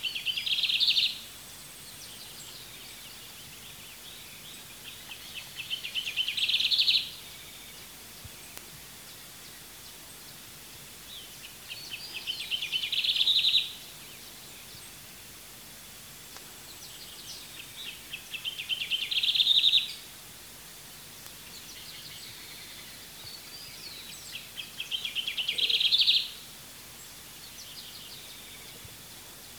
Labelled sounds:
Two-banded Warbler (Myiothlypis bivittata)
- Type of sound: song